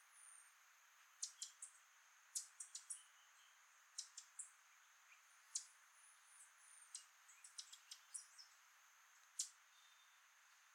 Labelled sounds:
Ashy-throated Bush Tanager (Chlorospingus canigularis)
- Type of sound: song